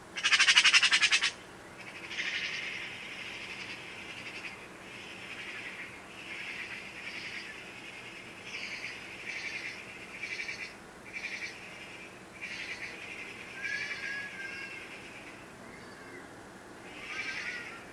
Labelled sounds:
Eurasian Magpie (Pica pica)
- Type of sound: alarm call, call
- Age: adult
- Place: Berlin-Kreuzberg, Germany
- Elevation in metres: 40
- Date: 2022-08-03 09:00
- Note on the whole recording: Chatter of Eurasian magpies (Pica pica) and mob. Urban enviroment with maple, poplar, basswood and plane trees, and also some bushes and lawns. Feeding place covered with gravel. 26°C, light wind sw, clear sky with a few clouds. WS853. Gain: 12 dB; NR: -9 dB; LPF: No; HPF: No. Bird ID verified by automatic wildlife camera